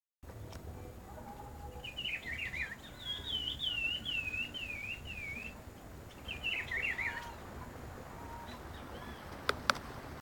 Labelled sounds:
Rufous-browed Peppershrike (Cyclarhis gujanensis)
- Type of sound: song
- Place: Assentamentos no pé da Serra Grande-Pão de Açúcar-alagoas-Brasil, Brazil
- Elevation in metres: 200
- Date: 2012-07-15 13:56
- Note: carritira da femea. Vi dois individuos e enquanto um cantava o outro dava carritira no qual acredito que seja a femea pois são pássaros agressivos e não deixaria outro macho invadir seu território